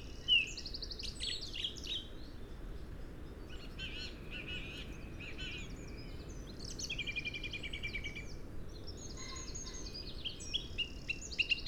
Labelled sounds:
Song Thrush (Turdus philomelos)
- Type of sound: song